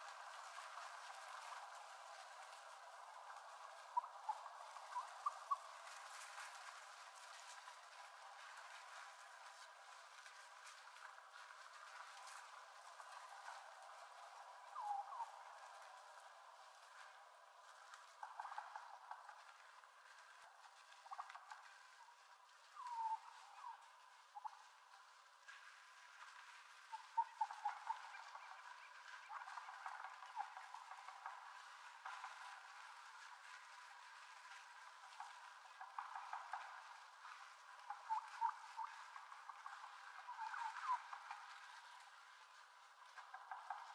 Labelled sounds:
Wild Turkey (Meleagris gallopavo)
- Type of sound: call